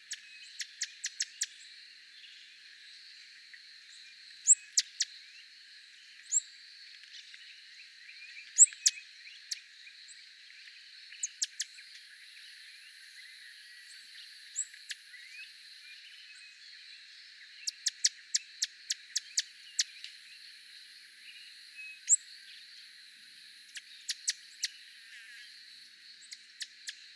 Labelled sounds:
Stripe-headed Sparrow (Peucaea ruficauda)
- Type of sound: call